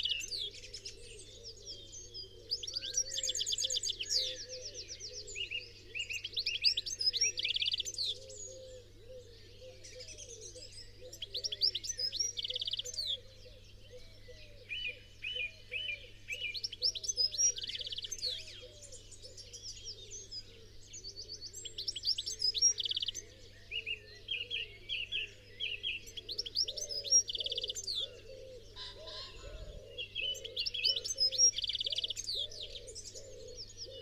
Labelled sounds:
European Goldfinch (Carduelis carduelis)